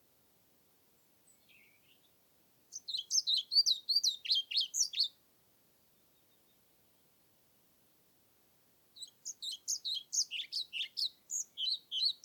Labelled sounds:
European Pied Flycatcher (Ficedula hypoleuca)
- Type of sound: song